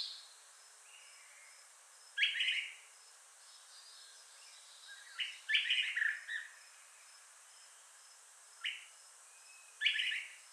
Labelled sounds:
Brown-crested Flycatcher (Myiarchus tyrannulus)